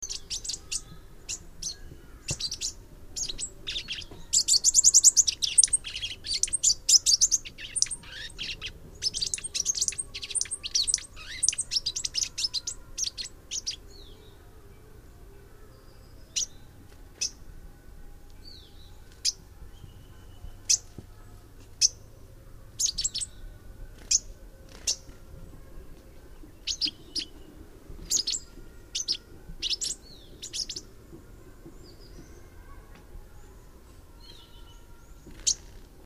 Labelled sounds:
Green-tailed Sunbird (Aethopyga nipalensis)
- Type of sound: song
- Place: Lava, Darjeeling, West Bengal, India
- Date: 2006-01-22